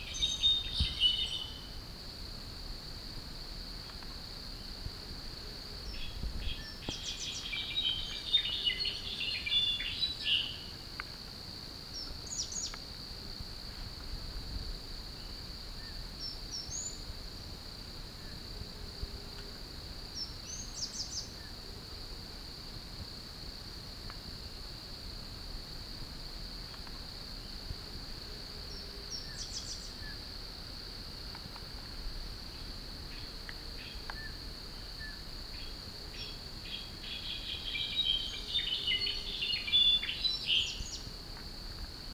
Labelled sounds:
Brown-backed Solitaire (Myadestes occidentalis)
- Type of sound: song